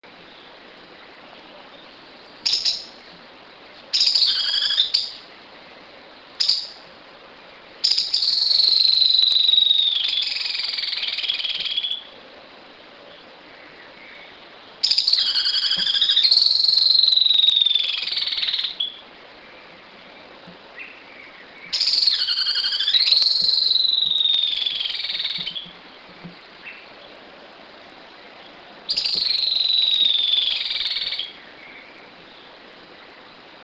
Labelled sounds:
Rufous-breasted Leaftosser (Sclerurus scansor)
- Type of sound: song
- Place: Bairro do Jaceguava, São Paulo, SP, Brazil
- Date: 2008-08-15 08:30
- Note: In response of playback